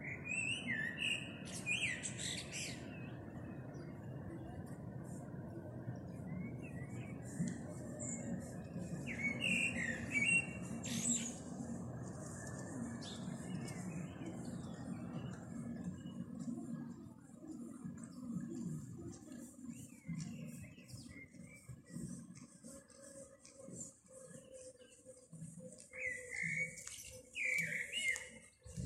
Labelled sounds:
Common Blackbird (Turdus merula)
- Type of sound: song